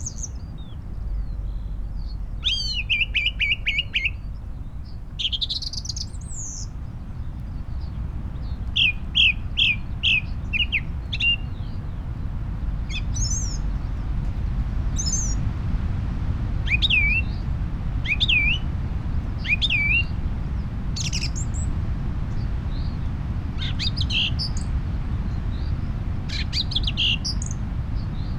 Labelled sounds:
Song Thrush (Turdus philomelos)
- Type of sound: song